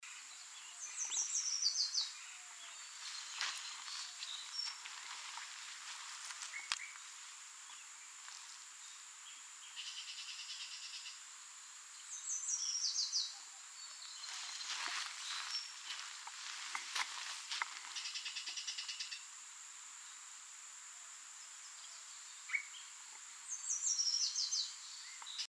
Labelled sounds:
American Yellow Warbler (Setophaga aestiva)
- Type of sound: song
- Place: Lake Patagonia, Santa Cruz County, Arizona, United States
- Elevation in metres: 1200
- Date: 2016-08-20 06:30